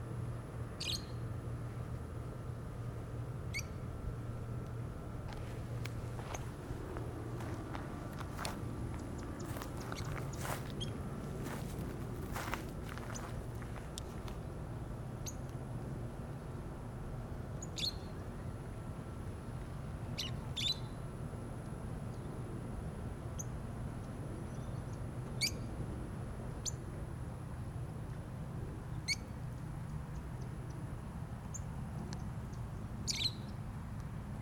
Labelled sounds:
Rosy-faced Lovebird (Agapornis roseicollis)
- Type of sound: call
- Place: Scottsdale, Maricopa County, Arizona, United States
- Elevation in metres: 380
- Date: 2016-10-09 12:20
- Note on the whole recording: Original recording of vocalizations from a small group (n=5) perched in tree canopy